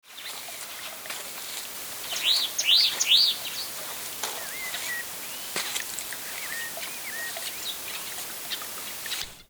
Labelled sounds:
Sombre Tit (Poecile lugubris)
- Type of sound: song
- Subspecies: anatoliae
- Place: Zemi Valley, Cappadocia, Turkey
- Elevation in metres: 1100
- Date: 2007-04-27 13:30